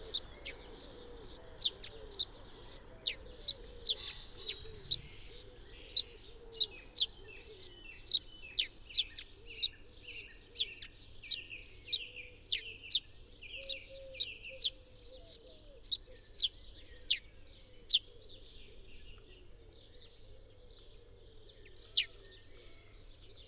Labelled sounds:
Eurasian Tree Sparrow (Passer montanus)
- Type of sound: call, song
- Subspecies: montanus
- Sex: male
- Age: adult
- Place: Ryedale District (near Helperthorpe), North Yorkshire, England, United Kingdom
- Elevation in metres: 80
- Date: 2022-04-11 07:08
- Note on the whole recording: Tree sparrow song ..? call ... not edited ... background noise